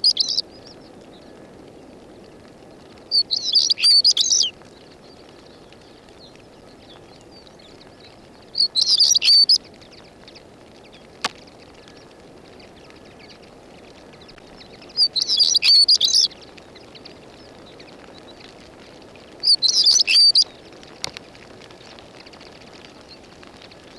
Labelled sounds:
European Stonechat (Saxicola rubicola)
- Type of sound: song